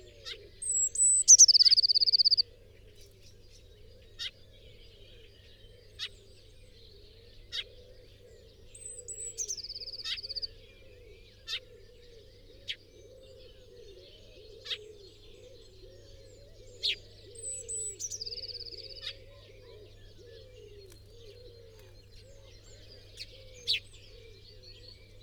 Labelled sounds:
Eurasian Blue Tit (Cyanistes caeruleus)
- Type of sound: call